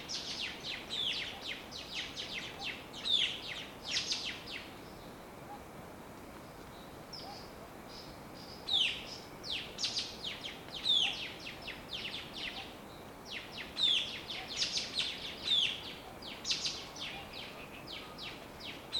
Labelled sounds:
White-capped Tanager (Sericossypha albocristata)